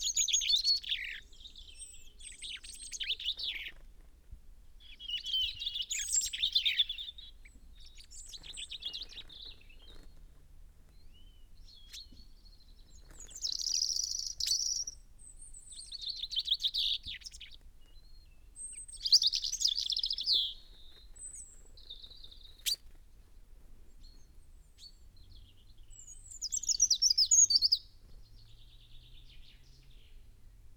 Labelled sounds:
European Robin (Erithacus rubecula)
- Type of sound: song
- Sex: male
- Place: Ryedale District (near West Lutton), North Yorkshire, England, United Kingdom
- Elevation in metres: 100
- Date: 2015-02-15 07:45
- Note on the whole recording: Robin song soundscape ... not filtered ... parabolic